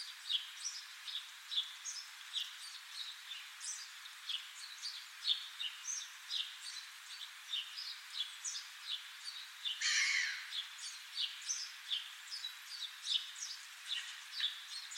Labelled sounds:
House Sparrow (Passer domesticus)
- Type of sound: call